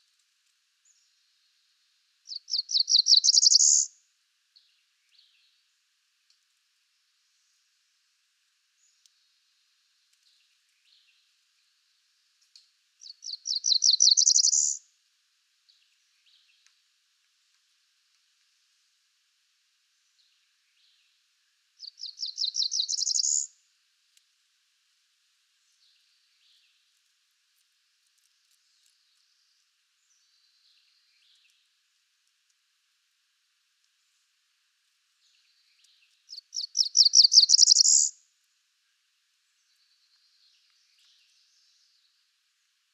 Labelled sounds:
Cerulean Warbler (Setophaga cerulea)
- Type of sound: song